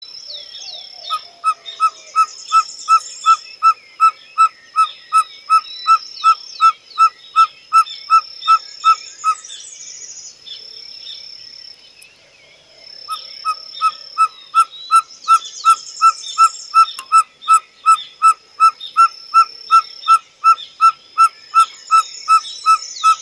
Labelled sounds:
Ferruginous Pygmy Owl (Glaucidium brasilianum)
- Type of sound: song
- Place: Carmelo, Praia do Laranjal Pelotas, Rio Grande do Sul, Brazil
- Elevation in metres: 10
- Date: 2015-12-05 05:50